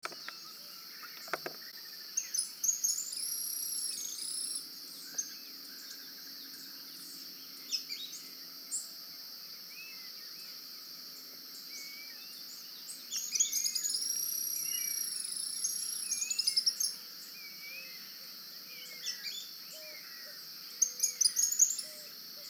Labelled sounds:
Cattle Tyrant (Machetornis rixosa)
- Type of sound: song
- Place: Paulo de Faria, Paulo de Faria, São Paulo, Brazil
- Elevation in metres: 460
- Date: 2021-03-22 07:00